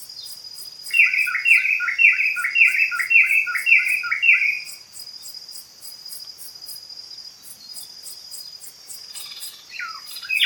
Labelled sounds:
Buff-breasted Wren (Cantorchilus leucotis)
- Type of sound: call, song
- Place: Taquaral de Goiás, Taquaral de Goiás, Goiás, Brazil
- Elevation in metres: 750
- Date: 2022-03-03 7:38